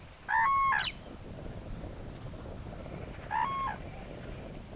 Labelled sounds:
Common Crane (Grus grus)
- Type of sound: call
- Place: Luna, Kutch, Gujarat, India
- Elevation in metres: 0
- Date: 2012-02-18 10:00
- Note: A few birds on ground in distance